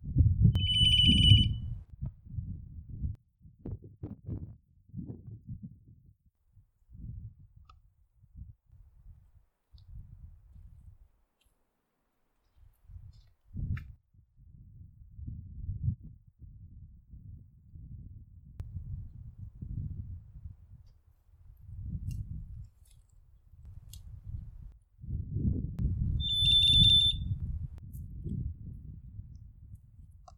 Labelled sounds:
Varied Thrush (Ixoreus naevius)
- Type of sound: song